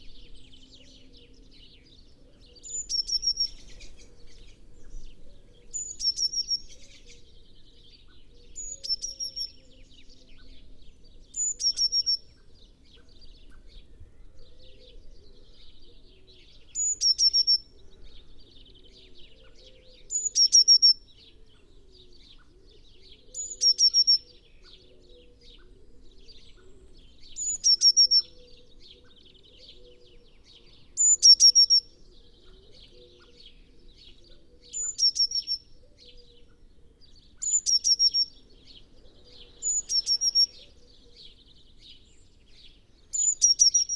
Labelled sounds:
Eurasian Blue Tit (Cyanistes caeruleus)
- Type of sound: call, song
- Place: Ryedale District (near Helperthorpe), North Yorkshire, England, United Kingdom
- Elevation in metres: 80
- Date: 2017-05-01 05:16